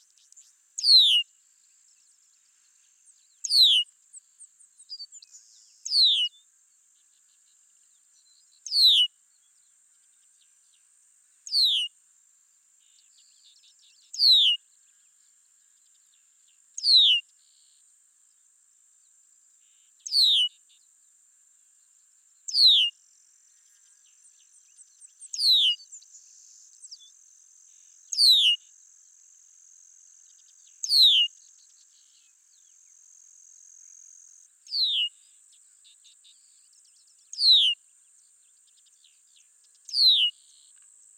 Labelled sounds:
Red-winged Blackbird (Agelaius phoeniceus)
- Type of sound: call